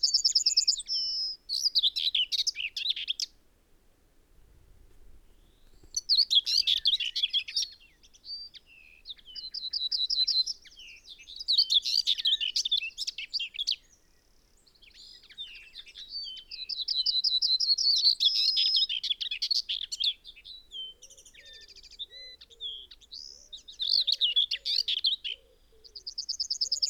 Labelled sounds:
Common Whitethroat (Curruca communis)
- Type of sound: song